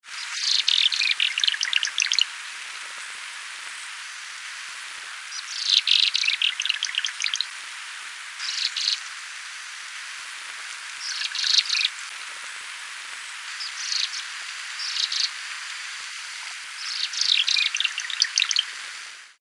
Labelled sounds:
White-rumped Swallow (Tachycineta leucorrhoa)
- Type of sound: song
- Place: Vuelta de Obligado, San Pedro, Buenos Aires, Argentina